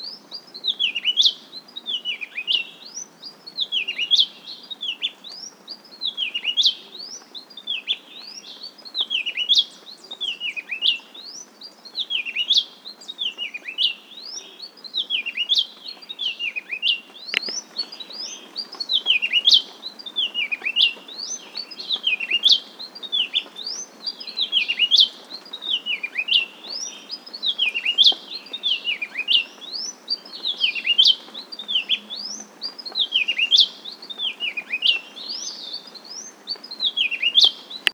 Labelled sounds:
Russet-capped Tesia (Tesia everetti)
- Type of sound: song